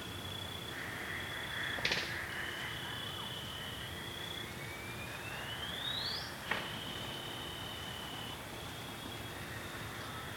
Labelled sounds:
Sickle-winged Guan (Chamaepetes goudotii)
- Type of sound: call